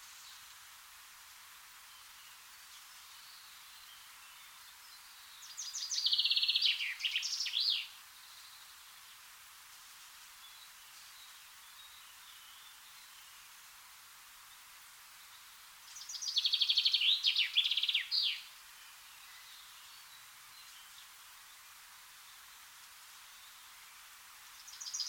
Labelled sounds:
Common Chaffinch (Fringilla coelebs)
- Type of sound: song